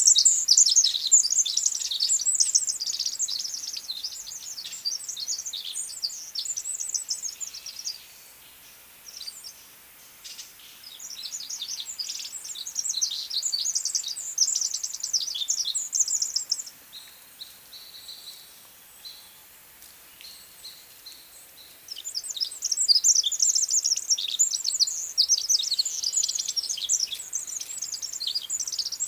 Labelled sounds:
Pacific Wren (Troglodytes pacificus)
- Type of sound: song